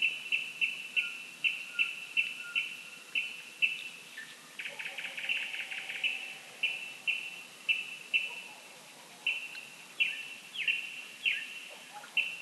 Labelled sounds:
Water Rail (Rallus aquaticus)
- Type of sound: song